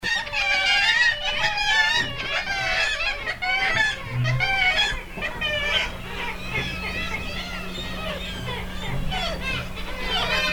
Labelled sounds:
Black-legged Kittiwake (Rissa tridactyla)
- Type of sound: call
- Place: Bodø, Bodø, Nordland, Norway
- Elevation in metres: 0
- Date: 2006-09-14 18:30